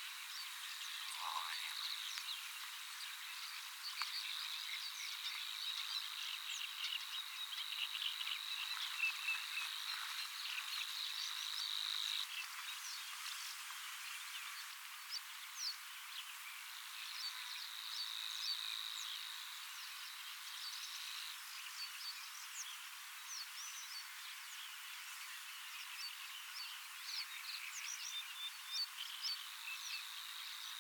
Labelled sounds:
Savi's Warbler (Locustella luscinioides)
- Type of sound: song